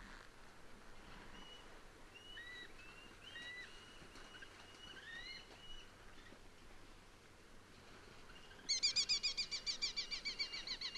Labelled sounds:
Red-footed Falcon (Falco vespertinus)
- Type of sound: call